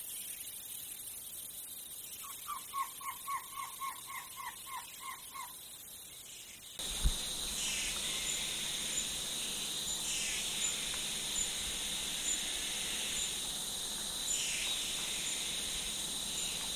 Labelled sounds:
Diard's Trogon (Harpactes diardii)
- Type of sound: song
- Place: Borneo Rainforest Lodge, Danum Valley, Sabah, Borneo, Malaysia
- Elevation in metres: 170
- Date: 2015-04-15 08:30